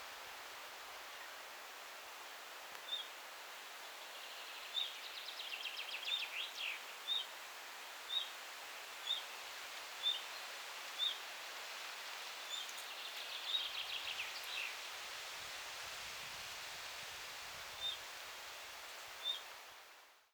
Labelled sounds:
Red-breasted Flycatcher (Ficedula parva)